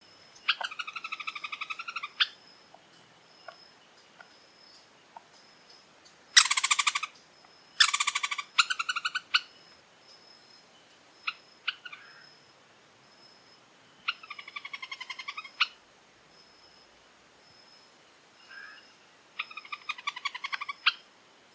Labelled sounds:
Sepia-capped Flycatcher (Leptopogon amaurocephalus)
- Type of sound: song
- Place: São Bento do Sul, Estrada do tropeiro, Santa Catarina, Brazil
- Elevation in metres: 120
- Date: 2022-05-14 12:45